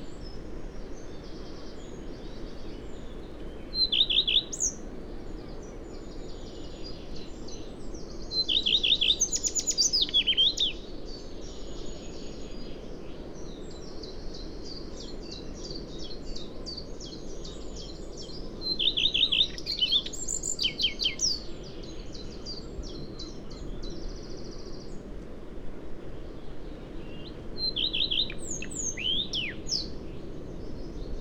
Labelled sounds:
Common Redstart (Phoenicurus phoenicurus)
- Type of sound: song